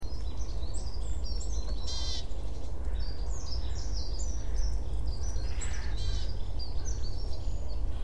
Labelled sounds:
Willow Tit (Poecile montanus)
- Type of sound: call
- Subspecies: kleinschmidti
- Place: Bagmere Nature Reserve, Cheshire, United Kingdom
- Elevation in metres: 70
- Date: 2018-02-25 09:30